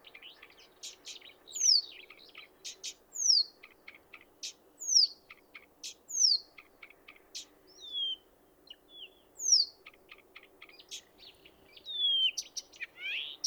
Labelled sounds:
Blyth's Reed Warbler (Acrocephalus dumetorum)
- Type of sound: song